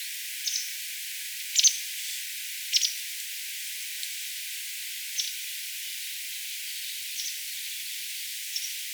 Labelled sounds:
White Wagtail (Motacilla alba)
- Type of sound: call
- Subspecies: baicalensis
- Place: Baikal Ringing Station, Tankhoy, Irkutsk, Russian Federation
- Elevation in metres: 440
- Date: 2018-05-31 19:09